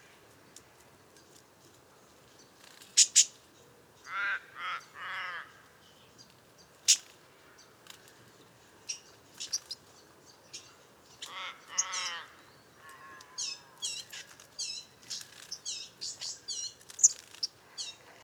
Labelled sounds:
Brown Thornbill (Acanthiza pusilla)
- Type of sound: call